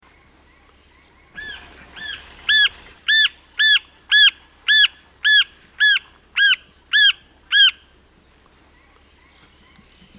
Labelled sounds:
Green-barred Woodpecker (Colaptes melanochloros)
- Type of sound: song
- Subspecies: nattereri
- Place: Pousada Piuval, Transpantaneira km 12, MT, Brazil
- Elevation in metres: 120
- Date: 2012-10-11 16:50